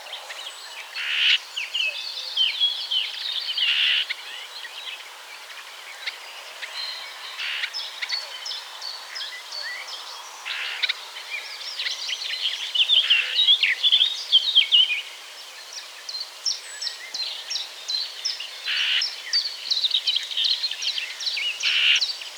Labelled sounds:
Common Whitethroat (Curruca communis)
- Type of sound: call